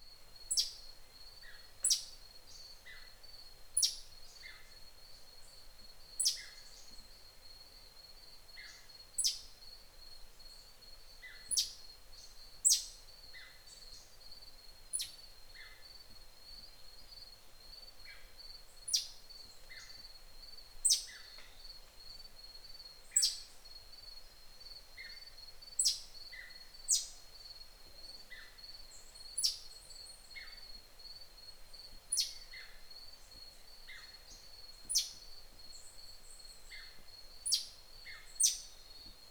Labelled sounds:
Rufous Gnateater (Conopophaga lineata)
- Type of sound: call
- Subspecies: lineata
- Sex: male
- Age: adult
- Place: RPPN Serra Bonita, Camacan-BA, Bahia, Brazil
- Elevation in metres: 800
- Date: 2021-07-07 9:40